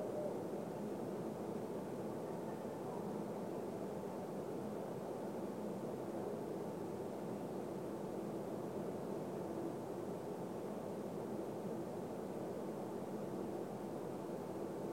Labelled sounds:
Himalayan Owl (Strix nivicolum)
- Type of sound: song